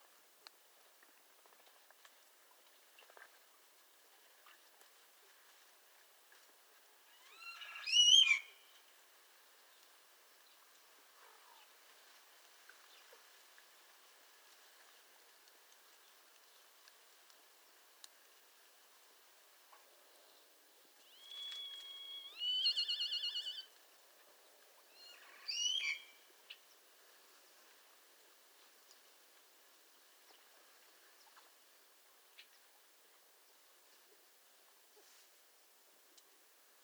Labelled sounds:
Great-tailed Grackle (Quiscalus mexicanus)